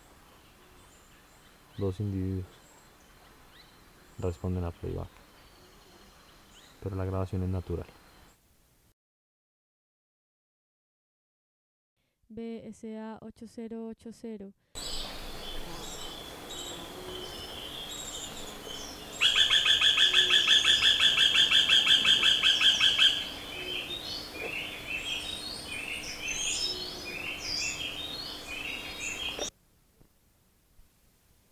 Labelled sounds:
Golden-olive Woodpecker (Colaptes rubiginosus)